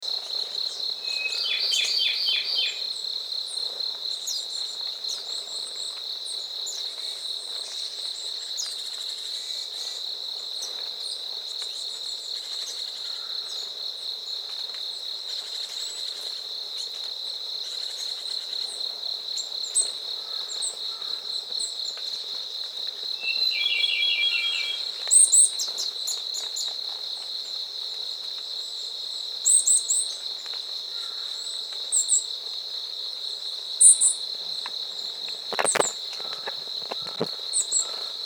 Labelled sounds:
Ryukyu Robin (Larvivora komadori)
- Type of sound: song
- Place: Yuwandake area, Amami Island, Japan
- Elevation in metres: 550
- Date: 2013-06-16 06:14